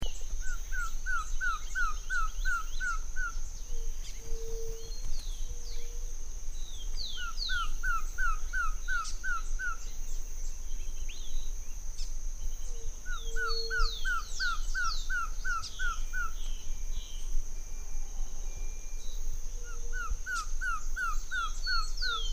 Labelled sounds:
White-bearded Antshrike (Biatas nigropectus)
- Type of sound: call
- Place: Petrolândia, Santa Catarina, Brazil
- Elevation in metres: 480
- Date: 2014-01-23 09:00